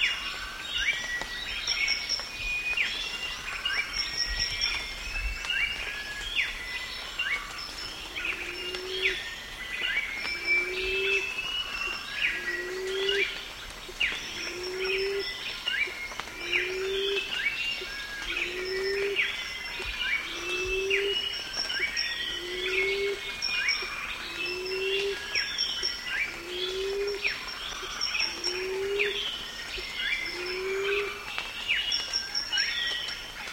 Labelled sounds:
Common Emerald Dove (Chalcophaps indica)
- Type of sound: song